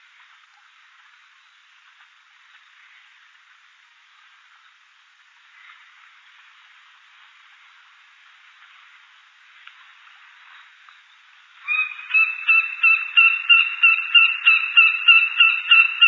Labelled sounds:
Northern Goshawk (Accipiter gentilis)
- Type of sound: alarm call